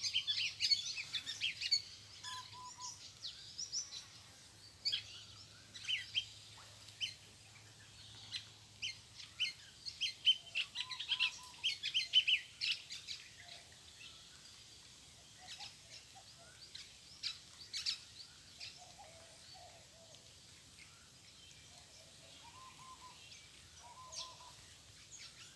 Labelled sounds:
Bar-breasted Honeyeater (Ramsayornis fasciatus)
- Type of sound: song